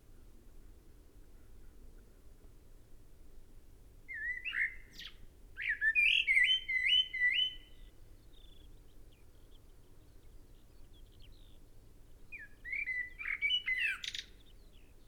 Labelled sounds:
Common Blackbird (Turdus merula)
- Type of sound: song